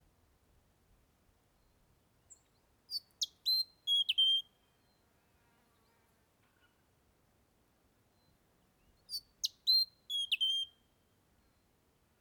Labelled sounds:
Western Bristlebird (Dasyornis longirostris)
- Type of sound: song
- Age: adult
- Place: Nanarup, City of Albany, Western Australia, Australia
- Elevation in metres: 30
- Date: 2012-10-29 14:30
- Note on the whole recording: Recorded with zoom H2n